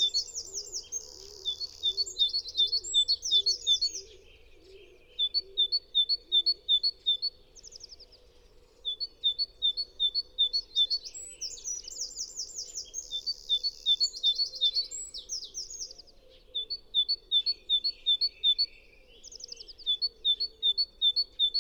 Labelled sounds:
Great Tit (Parus major)
- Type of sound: song